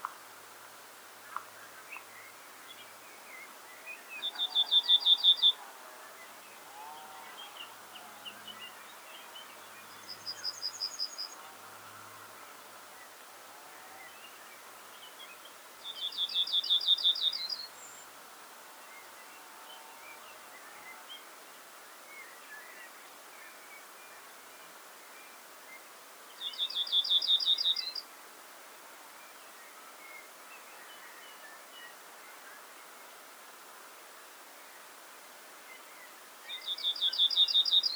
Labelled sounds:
Yellowhammer (Emberiza citrinella)
- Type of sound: song